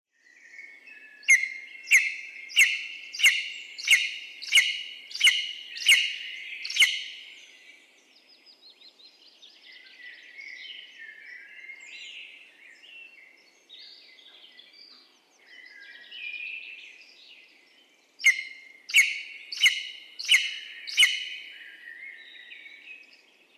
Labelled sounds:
Lesser Spotted Eagle (Clanga pomarina)
- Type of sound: call
- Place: Madonas novads, Vidzeme, Latvia
- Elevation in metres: 100
- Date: 2017-05-15 14:07
- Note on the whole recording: On nest. Recorded from webcam Lesser spotted eagle (Mazais erglis) 1, Madonas novads, Vidzeme, Latvia